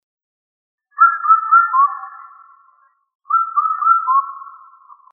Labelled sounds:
Indian Cuckoo (Cuculus micropterus)
- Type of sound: song
- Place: Dongzhai Nature Reserve, Xinyang, Henan, China
- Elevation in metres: 180
- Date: 2018-06-17 08:00